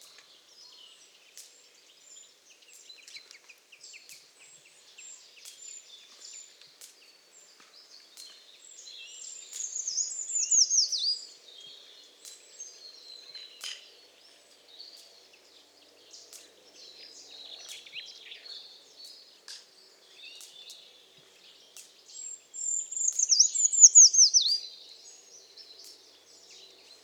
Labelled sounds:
Eurasian Treecreeper (Certhia familiaris)
- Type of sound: song